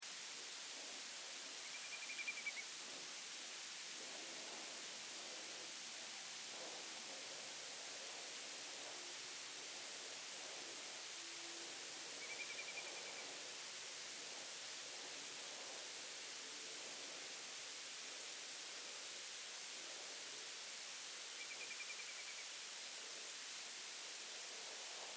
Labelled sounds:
Eurasian Whimbrel (Numenius phaeopus)
- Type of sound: flight call, nocturnal flight call
- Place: Thorncombe Street, Surrey, England, United Kingdom
- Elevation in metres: 110
- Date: 2018-05-03 23:13